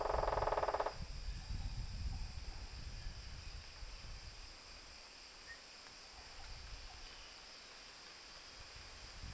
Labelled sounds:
Bamboo Woodpecker (Gecinulus viridis)
- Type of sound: drumming
- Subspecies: robinsoni
- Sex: female
- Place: Below the Gap, at base of Fraser's Hill, Pahang, Malaysia
- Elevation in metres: 760
- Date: 2016-07-14 09:30
- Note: A female drumming on an old, thick, dry bamboo pole. A single roll